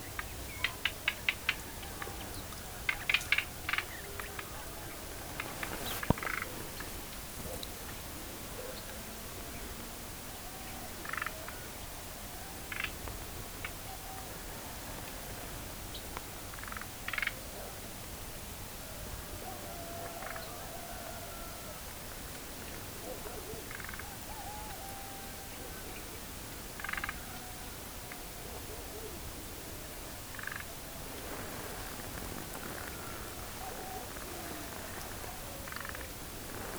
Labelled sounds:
Thrush Nightingale (Luscinia luscinia)